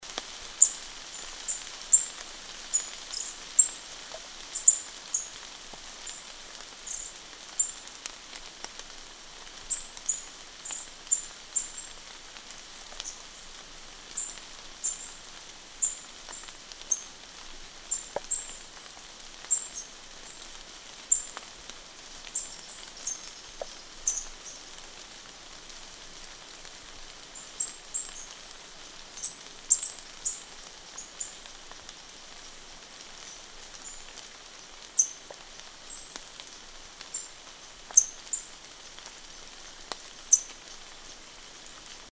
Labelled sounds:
White-browed Foliage-gleaner (Anabacerthia amaurotis)
- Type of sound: chamado
- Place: PE Intervales, Ribeirao Grande-SP, São Paulo, Brazil
- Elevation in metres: 950
- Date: 2017-03-21 16:00
- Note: remarks:5 indivíduos visualizados; habitat:Mata Atlântica - altitude; recorder:Sony PCM-M10; microphone:Sennheiser ME-066; volume setting:5.; weather:Nublado